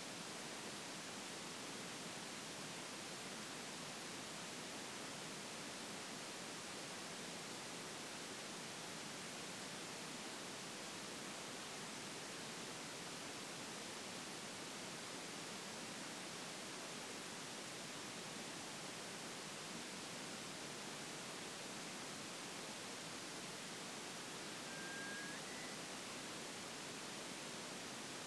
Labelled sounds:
Western Barn Owl (Tyto alba)
- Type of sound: nocturnal flight call